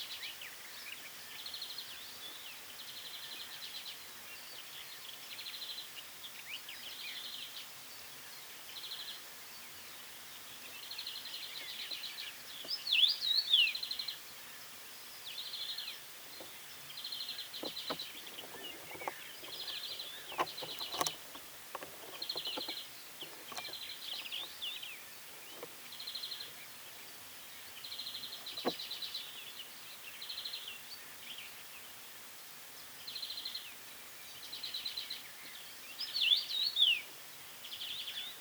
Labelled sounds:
Common Rosefinch (Carpodacus erythrinus)
- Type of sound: song